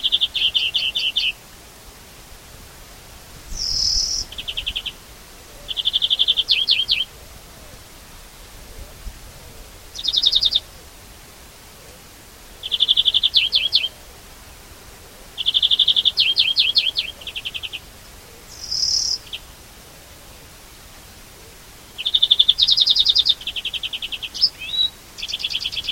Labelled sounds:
European Greenfinch (Chloris chloris)
- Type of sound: song